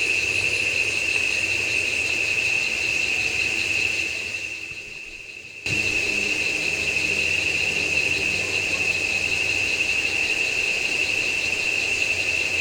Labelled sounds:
Band-tailed Barbthroat (Threnetes ruckeri)
- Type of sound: song